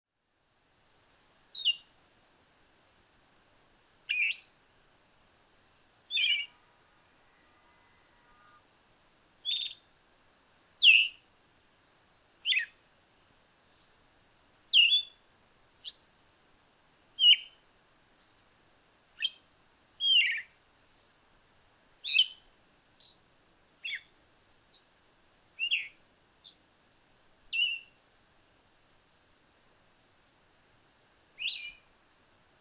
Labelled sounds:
Scaly Thrush (Zoothera dauma)
- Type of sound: song
- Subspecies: dauma
- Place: Bhulkan, Chamoli, Uttarakhand, India
- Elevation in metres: 2900
- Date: 2019-04-21 18:30
- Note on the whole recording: Songs from a bird perched high in tall rhododendron dominated forest on a steep slope. The bird was switching perches every 30 seconds or so, and slowly working its way down the tree